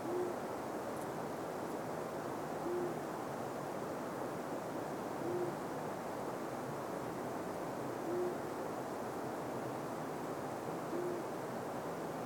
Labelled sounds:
Long-eared Owl (Asio otus)
- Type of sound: song